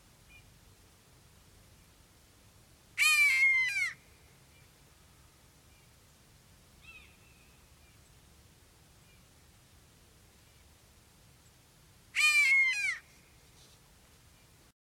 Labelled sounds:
Common Buzzard (Buteo buteo)
- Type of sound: call